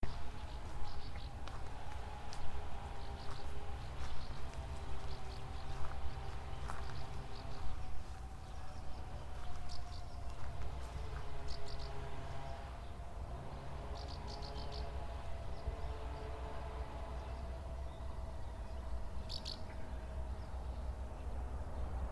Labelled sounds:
Common House Martin (Delichon urbicum)
- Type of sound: alarm call, call
- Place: Baix Camp (near Cambrils), Tarragona, Catalunya, Spain
- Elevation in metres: 0
- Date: 2020-06-01 10:00